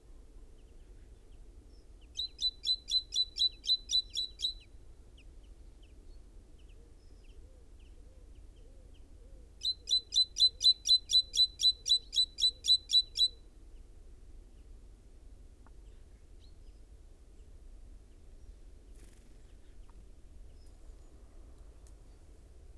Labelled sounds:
Great Tit (Parus major)